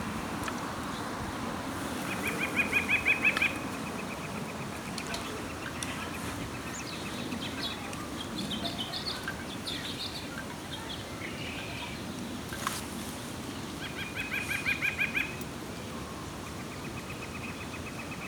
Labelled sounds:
White-breasted Nuthatch (Sitta carolinensis)
- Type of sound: song
- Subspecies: nelsoni
- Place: Fort Collins, Larimer County, Colorado, United States
- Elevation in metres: 1600
- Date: 2018-02-28 08:30
- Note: Residential city park with large cottonwood trees. Unmodified recording